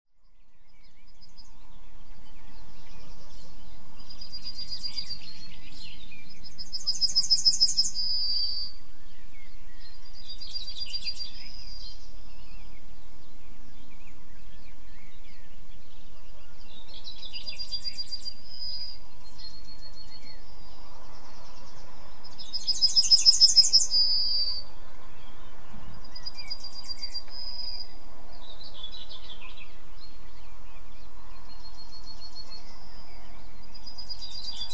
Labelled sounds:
Yellowhammer (Emberiza citrinella)
- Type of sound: song
- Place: Ostrówek, Podlaskie Voivodeship, Poland
- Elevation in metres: 170
- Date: 2020-07-13 03:00